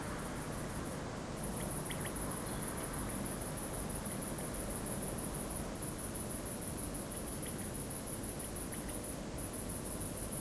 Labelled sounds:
Common Quail (Coturnix coturnix)
- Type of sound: nocturnal flight call
- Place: Moeskroen, Henegouwen, Waals Gewest, Belgium
- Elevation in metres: 40
- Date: 2020-07-21 00:40